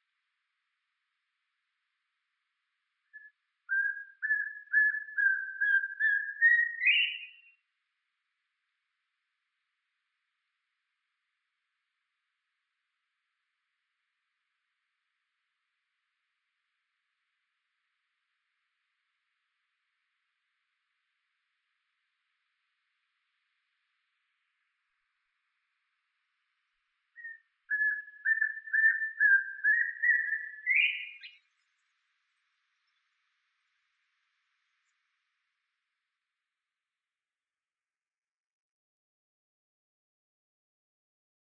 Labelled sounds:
Eurasian Pygmy Owl (Glaucidium passerinum)
- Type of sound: song